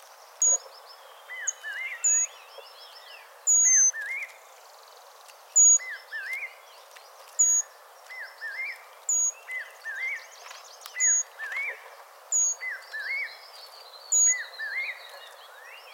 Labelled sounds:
Bar-tailed Treecreeper (Certhia himalayana)
- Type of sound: call